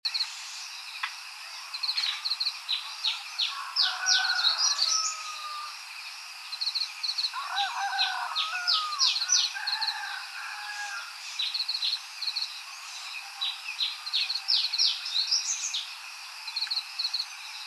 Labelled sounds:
Bronzy Sunbird (Nectarinia kilimensis)
- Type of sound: song
- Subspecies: kilimensis
- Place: Gwassi Hills, Kenya
- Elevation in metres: 1870
- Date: 2014-11-04 05:45